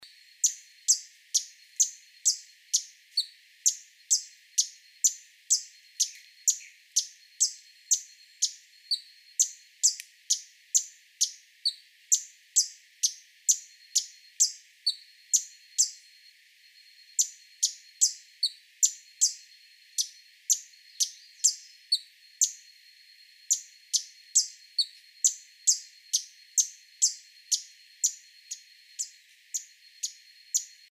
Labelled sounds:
White-vented Violetear (Colibri serrirostris)
- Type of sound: song
- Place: Itabirito, Minas Gerais State, Brazil
- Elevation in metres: 950
- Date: 2010-03-10 06:15